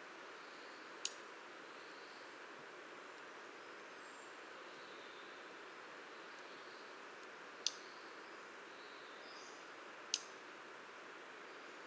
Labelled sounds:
Dark-eyed Junco (Junco hyemalis)
- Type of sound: call